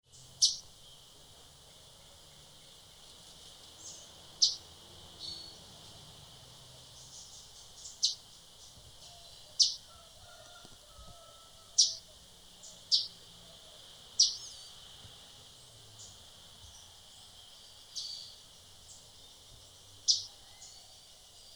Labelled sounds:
Mangrove Warbler (Setophaga petechia)
- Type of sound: call
- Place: Mejicanos, San Salvador, San Salvador, El Salvador
- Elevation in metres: 750
- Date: 2014-10-23 08:30